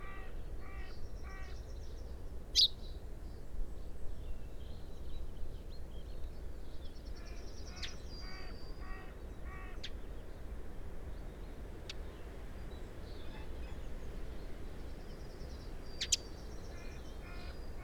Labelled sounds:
Eurasian Tree Sparrow (Passer montanus)
- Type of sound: call
- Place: Ryedale District (near West Heslerton), North Yorkshire, England, United Kingdom
- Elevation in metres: 170
- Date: 2017-04-05 07:44